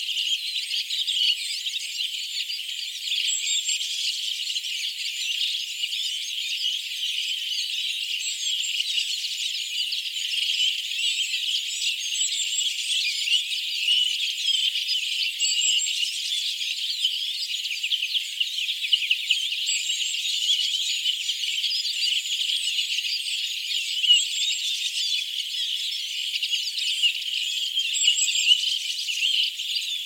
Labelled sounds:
Redwing (Turdus iliacus)